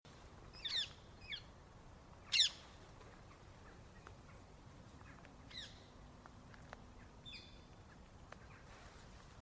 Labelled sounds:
Rose-ringed Parakeet (Psittacula krameri)
- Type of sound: flight call
- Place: Neuenheimer Feld, Rhein-Neckar-Kreis (near Heidelberg), Karlsruhe, Baden-Württemberg, Germany
- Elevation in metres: 110
- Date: 2018-12-25 11:40